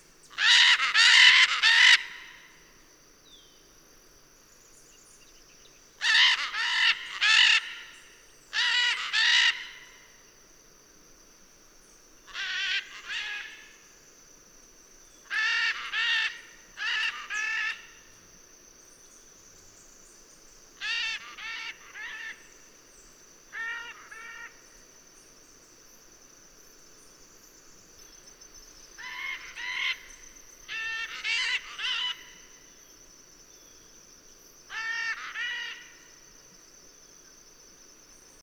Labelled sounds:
Military Macaw (Ara militaris)
- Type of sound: call